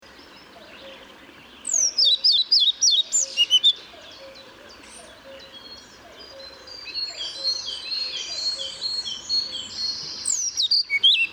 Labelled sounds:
European Pied Flycatcher (Ficedula hypoleuca)
- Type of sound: song
- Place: Weilheim-Schongau (near Pähl), Upper Bavaria, Bavaria, Germany
- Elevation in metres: 550
- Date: 2014-05-01 07:00